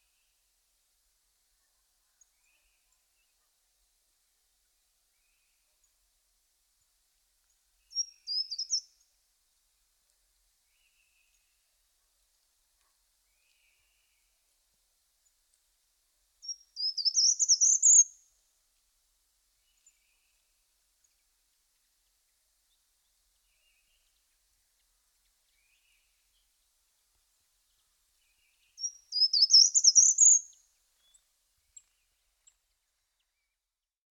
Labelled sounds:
Short-toed Treecreeper (Certhia brachydactyla)